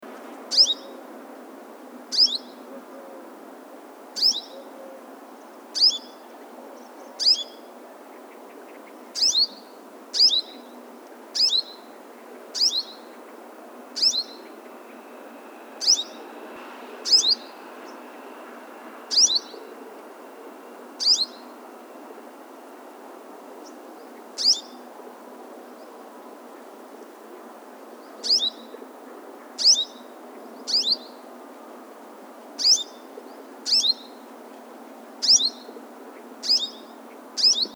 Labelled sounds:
Purple Sunbird (Cinnyris asiaticus)
- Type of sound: call
- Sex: male
- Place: Jaisalmer town edge, Rajasthan, India
- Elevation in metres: 260
- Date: 2013-01-21 12:10
- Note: [brevirostris is probably the subspecies here]